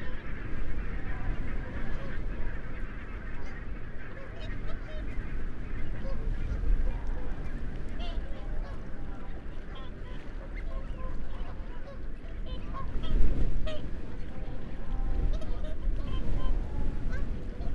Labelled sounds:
Whooper Swan (Cygnus cygnus)